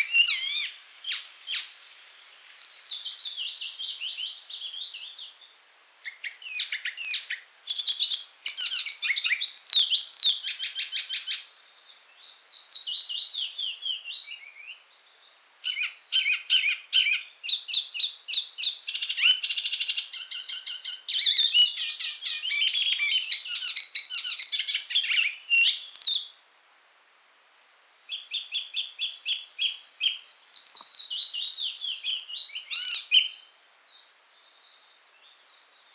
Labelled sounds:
Icterine Warbler (Hippolais icterina)